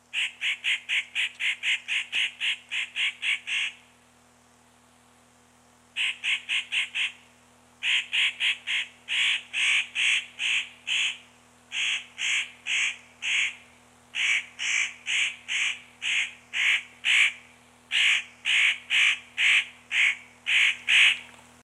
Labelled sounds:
Spotted Nutcracker (Nucifraga caryocatactes)